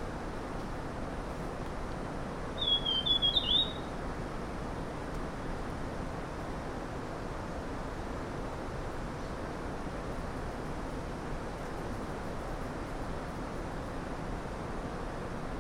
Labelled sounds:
Dusky Fulvetta (Schoeniparus brunneus)
- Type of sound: song